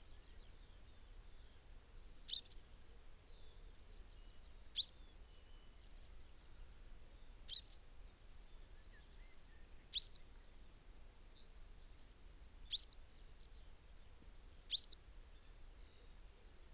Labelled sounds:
Western Yellow Wagtail (Motacilla flava)